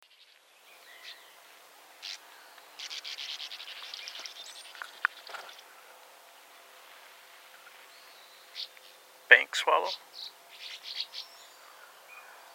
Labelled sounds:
Sand Martin (Riparia riparia)
- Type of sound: call
- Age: adult
- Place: Warrior Point Trail, Sauvie Island, Columbia County, Oregon, United States
- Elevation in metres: 10
- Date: 2020-05-24 10:10